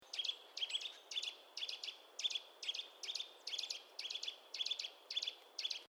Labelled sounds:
Eurasian Nuthatch (Sitta europaea)
- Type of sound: call
- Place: Naturpark Stromberg-Heuchelberg, Baden-Württemberg, Germany
- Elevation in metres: 340
- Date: 2014-02-08